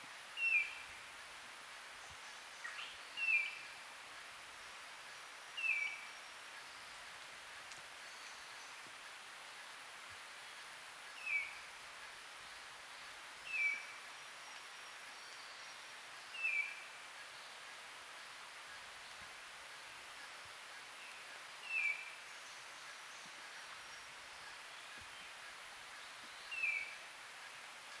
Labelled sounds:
Silver-breasted Broadbill (Serilophus lunatus)
- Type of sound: song
- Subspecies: elisabethae
- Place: Phú Lộc, Thừa Thiên Huế, Vietnam
- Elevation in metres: 1300
- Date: 2023-02-24 07:00